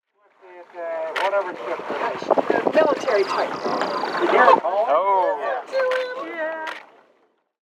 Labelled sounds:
Craveri's Murrelet (Synthliboramphus craveri)
- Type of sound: call
- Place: Lower Thirty Mile Bank, California, United States
- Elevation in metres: -460
- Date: 2019-09-22 13:16
- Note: 'twittering' from single individual while sitting on the ocean at Lower Thirty Mile Bank. A second Craveri's arrived several minutes later. I was on a boat full of people on a windy day with lots of people talking